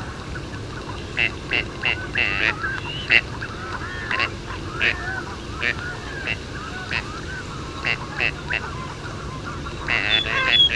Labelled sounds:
Gadwall (Mareca strepera)
- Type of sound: call